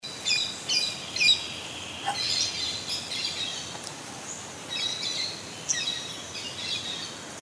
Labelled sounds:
Pileated Parrot (Pionopsitta pileata)
- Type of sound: flight call
- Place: Intervales State Park, São Paulo, Brazil
- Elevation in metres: 850
- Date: 2012-11-26 06:30